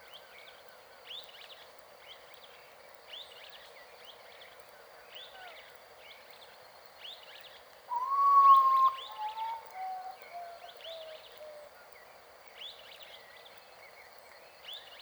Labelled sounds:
Common Potoo (Nyctibius griseus)
- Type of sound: song